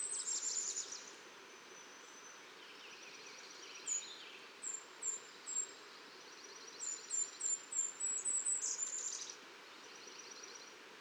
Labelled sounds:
Golden-crowned Kinglet (Regulus satrapa)
- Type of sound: song